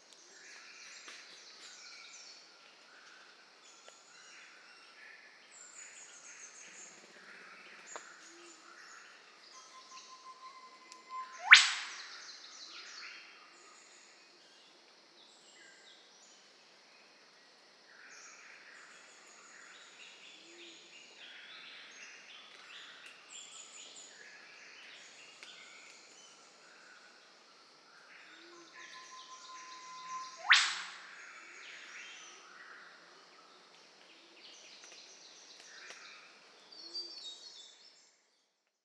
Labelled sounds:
Eastern Whipbird (Psophodes olivaceus)
- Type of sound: song